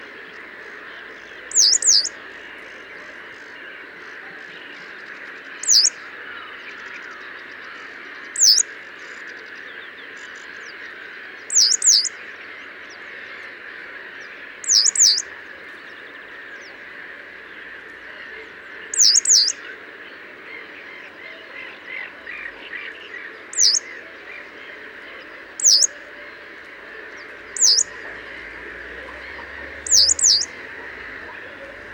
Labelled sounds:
Western Yellow Wagtail (Motacilla flava)
- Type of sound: song
- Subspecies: flava
- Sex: male
- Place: Liepāja, Ezerkrasts, Latvia
- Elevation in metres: 0
- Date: 2006-06-24 07:51
- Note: Third bird of three